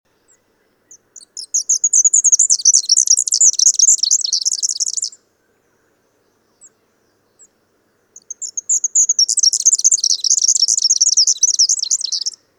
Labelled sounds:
Superb Fairywren (Malurus cyaneus)
- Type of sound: Song
- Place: Derwent Bridge, Walls of Jerusalem NP Tas, Australia
- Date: 2012-01-05 05:30